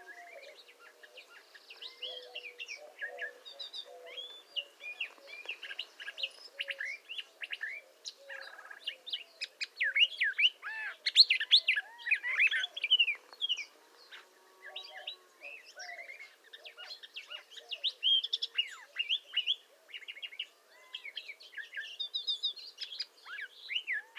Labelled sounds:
Curve-billed Thrasher (Toxostoma curvirostre)